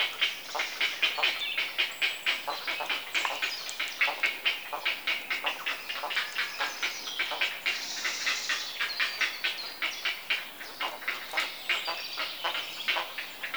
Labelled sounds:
Grey Heron (Ardea cinerea)